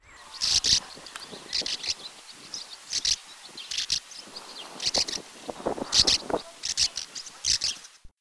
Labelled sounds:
Pale Martin (Riparia diluta)
- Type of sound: call
- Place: Tunkinskiy rayon, Buryatiya Republits, Russian Federation
- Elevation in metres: 700
- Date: 2008-06-08 13:00